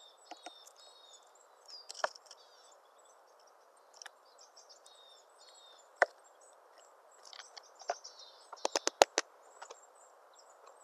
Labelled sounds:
Willow Tit (Poecile montanus)
- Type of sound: call